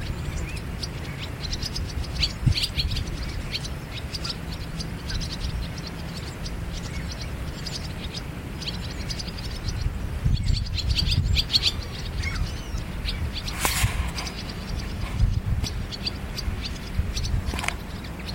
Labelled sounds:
Barn Swallow (Hirundo rustica)